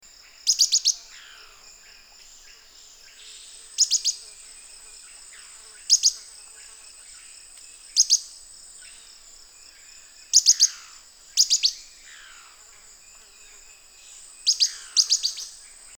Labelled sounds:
Spot-backed Antbird (Hylophylax naevius)
- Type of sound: call
- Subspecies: naevius
- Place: Mitu, Vaupes, Colombia
- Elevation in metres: 190
- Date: 2011-06-12 10:40
- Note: natural vocalization; calls from a male bird that appeared to be associating with a swarm of small ants (not army ants), along with a couple of Bicolored Antbirds and a White-chinned Woodcreeper